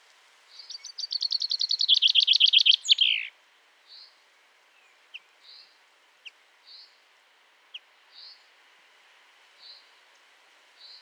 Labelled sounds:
Common Chaffinch (Fringilla coelebs)
- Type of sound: song